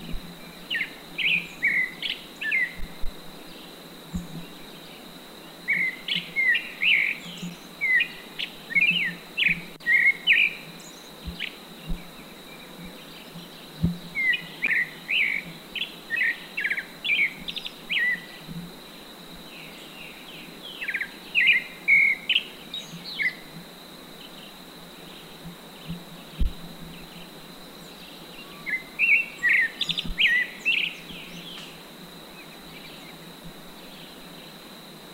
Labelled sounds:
Pale-breasted Thrush (Turdus leucomelas)
- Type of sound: song